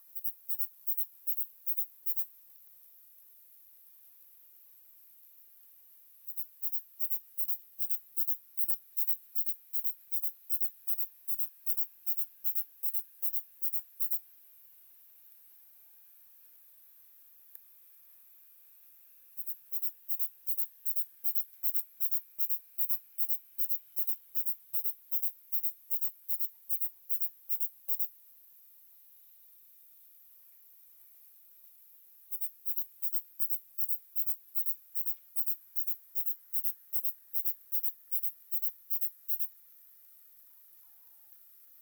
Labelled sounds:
Sepia Bush-cricket (Sepiana sepium)
- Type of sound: calling song
- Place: Arrondissement du Vigan (near Sumène), Gard, Occitanie, France
- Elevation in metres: 200
- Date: 2022-09-22 23:00